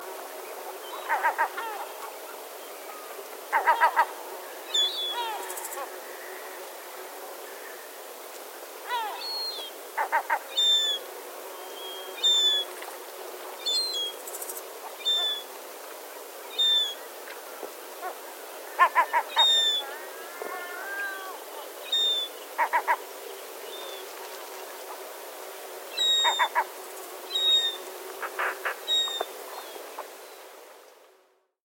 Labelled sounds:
Yellow-legged Gull (Larus michahellis)
- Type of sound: begging call, call
- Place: Chablais de Cudrefin, VD, Switzerland
- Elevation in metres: 420
- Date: 2017-07-06 10:00